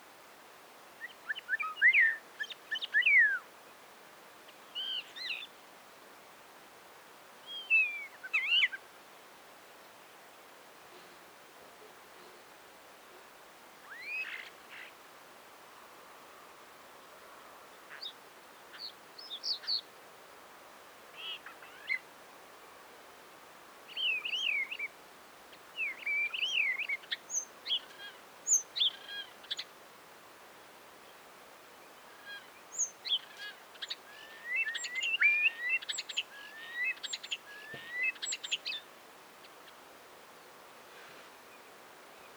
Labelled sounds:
Common Starling (Sturnus vulgaris)
- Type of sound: song